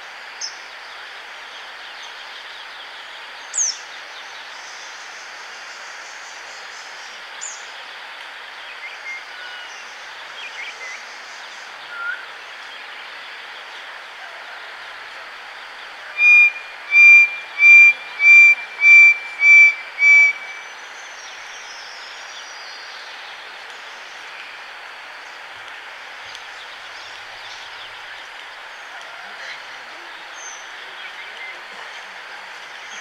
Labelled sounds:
Blue Bird-of-paradise (Paradisaea rudolphi)
- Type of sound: song